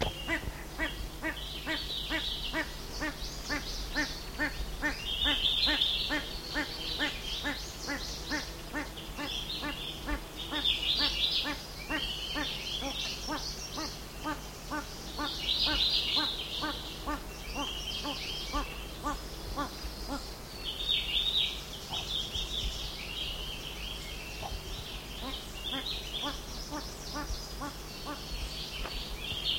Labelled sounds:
Temminck's Tragopan (Tragopan temminckii)
- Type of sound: call
- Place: Wolong, near Wo Yu Ping, China
- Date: 1999-06-04
- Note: Previously published on AVoCet as AV5678. Certainty: 100%. ID determined by: seen. GPS: xeno-canto. Habitat: in deciduous forest, very mossy understorey, a lot of dense trees